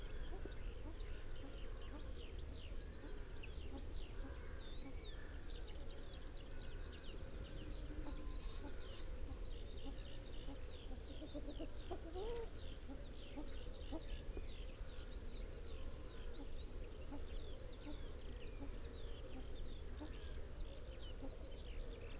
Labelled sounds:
Common Pheasant (Phasianus colchicus)
- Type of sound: call
- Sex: male
- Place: Ryedale District (near Helperthorpe), North Yorkshire, England, United Kingdom
- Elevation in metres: 80
- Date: 2018-04-15 05:22